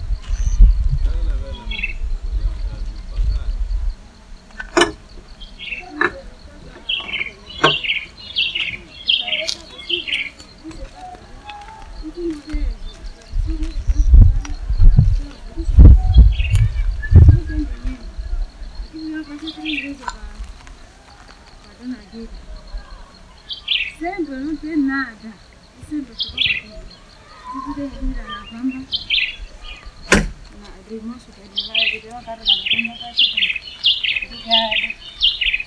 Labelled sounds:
Pulitzer's Longbill (Macrosphenus pulitzeri)
- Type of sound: call